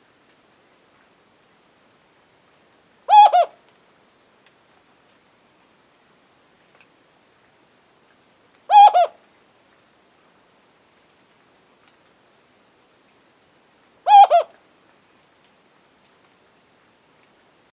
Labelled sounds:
Jocotoco Antpitta (Grallaria ridgelyi)
- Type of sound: song